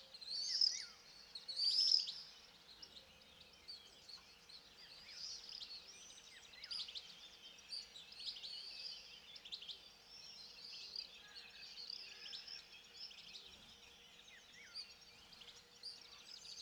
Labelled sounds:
Common Swift (Apus apus)
- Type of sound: flight call